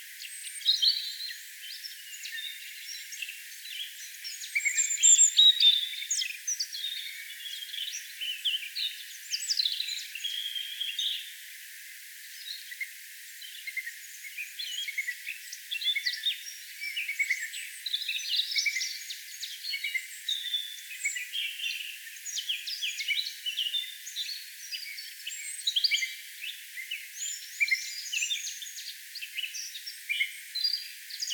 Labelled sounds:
Booted Eagle (Hieraaetus pennatus)
- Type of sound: flight call